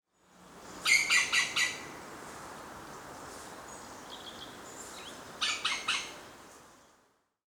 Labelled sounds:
European Green Woodpecker (Picus viridis)
- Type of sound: call
- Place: L'âne qui vole (near Cordes-sur-Ciel), Tarn, Occitanie, France
- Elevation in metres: 180
- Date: 2022-10-25 18:10
- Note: High-pass filtered. r05 + clippy em172